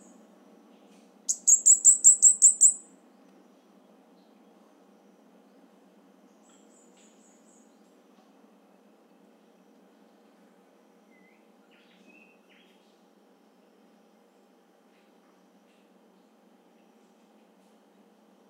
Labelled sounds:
Orange-bellied Flowerpecker (Dicaeum trigonostigma)
- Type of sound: song